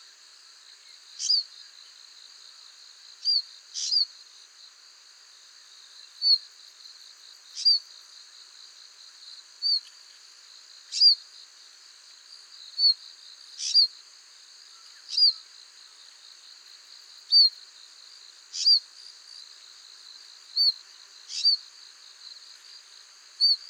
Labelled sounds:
Grey Bush Chat (Saxicola ferreus)
- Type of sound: call